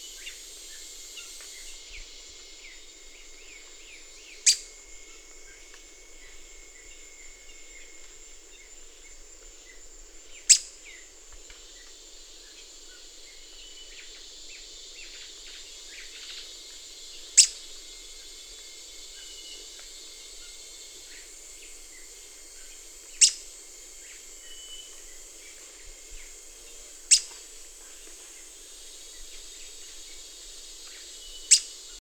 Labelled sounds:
Rufous-rumped Foliage-gleaner (Philydor erythrocercum)
- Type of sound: call